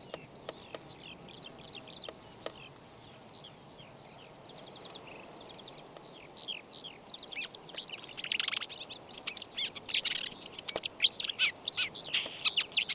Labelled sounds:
Red-backed Shrike (Lanius collurio)